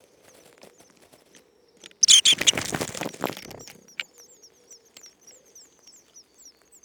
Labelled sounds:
Eurasian Treecreeper (Certhia familiaris)
- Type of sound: call
- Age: adult
- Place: Gateshead, England, United Kingdom
- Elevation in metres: 30
- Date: 2010-06-07 08:30
- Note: adult call at nest, very close